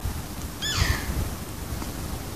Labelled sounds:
Ground Woodpecker (Geocolaptes olivaceus)
- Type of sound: alarm call
- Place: Cape Town, Cape Town, Western Cape, South Africa
- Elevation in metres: 460
- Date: 2017-04-09 12:00
- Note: A family of birds perched on the rocks in Fynbos. They were 10metres away from us and watching us carefully